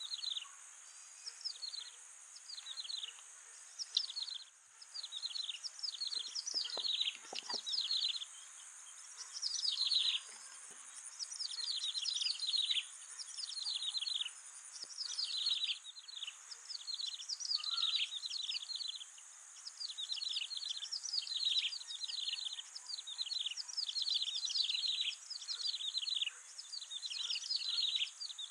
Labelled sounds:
Yellow-bellied Prinia (Prinia flaviventris)
- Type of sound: song